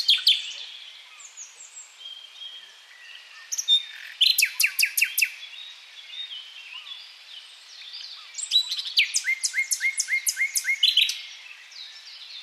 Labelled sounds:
Common Nightingale (Luscinia megarhynchos)
- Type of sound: song